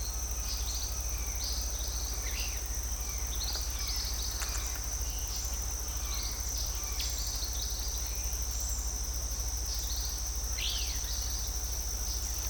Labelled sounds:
Couch's Kingbird (Tyrannus couchii)
- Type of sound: call
- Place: Tikal National Park, old airstrip, Peten, Guatemala
- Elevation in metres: 240
- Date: 2016-12-18 06:30